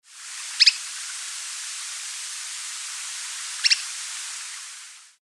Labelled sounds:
White-winged Cinclodes (Cinclodes atacamensis)
- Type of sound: call
- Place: PN Quebrada del Condorito, Cordoba, Argentina
- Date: 2007-05-31